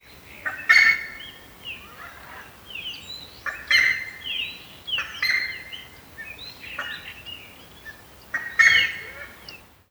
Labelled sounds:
Buff-necked Ibis (Theristicus caudatus)
- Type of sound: call
- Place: Pompéu, Pompéu, Minas Gerais, Brazil
- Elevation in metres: 700
- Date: 2022-09-10 08:25